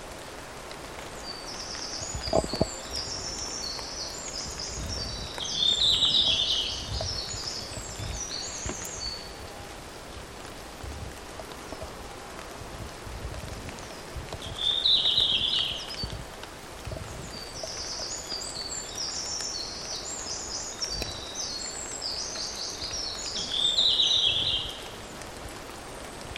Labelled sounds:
Red-flanked Bluetail (Tarsiger cyanurus)
- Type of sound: song